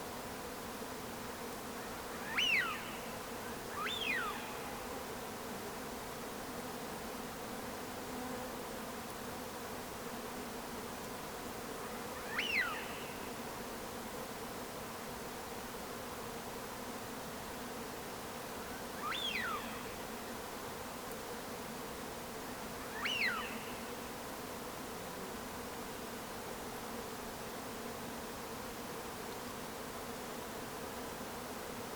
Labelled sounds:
Eurasian Wigeon (Mareca penelope)
- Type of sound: song